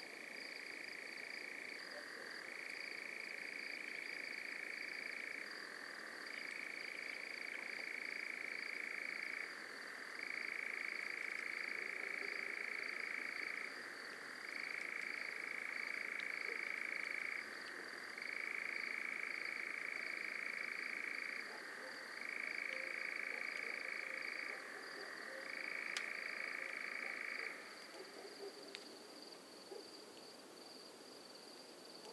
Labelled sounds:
European Nightjar (Caprimulgus europaeus)